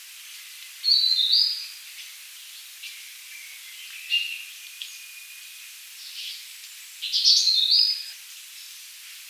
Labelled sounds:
Nepal Fulvetta (Alcippe nipalensis)
- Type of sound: song
- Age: adult
- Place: Lower Dibang Valley (near 6 K.M. Point), East Division, Arunachal Pradesh, India
- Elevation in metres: 800
- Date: 2024-02-09 05:30
- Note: continuation of the recording of calls of the species uploaded under XC881490, here two phrases of song given